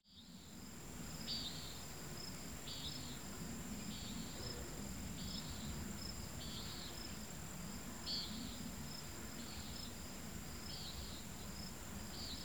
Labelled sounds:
Common Nighthawk (Chordeiles minor)
- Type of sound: flight call
- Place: Carrizo Canyon, Baca County, Colorado, United States
- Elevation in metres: 1500
- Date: 2016-06-09 19:42
- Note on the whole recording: Two birds were flying and feeding over the canyon riparian area